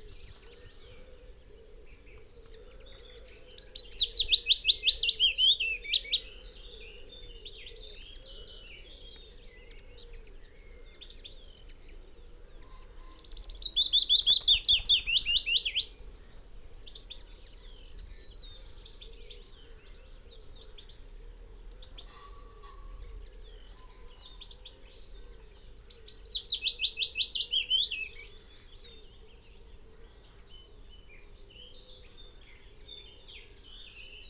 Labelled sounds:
Willow Warbler (Phylloscopus trochilus)
- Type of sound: song